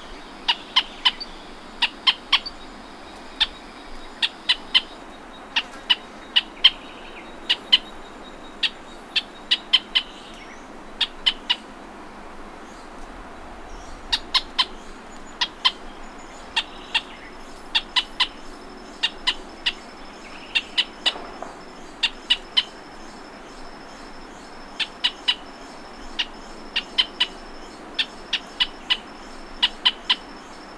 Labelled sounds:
Pinto's Spinetail (Synallaxis infuscata)
- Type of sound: canto